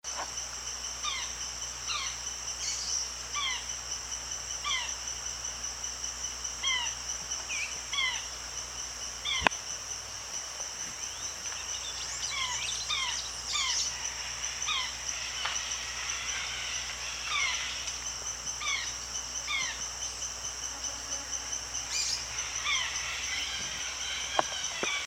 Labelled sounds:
Dusky-chested Flycatcher (Myiozetetes luteiventris)
- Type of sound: call
- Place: Cristalino Jungle Lodge, Alta Floresta, Mato Grosso, Brazil
- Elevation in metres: 260
- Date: 2018-11-08 17:30
- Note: About 30ft away in in open clearing surrounded by terra firme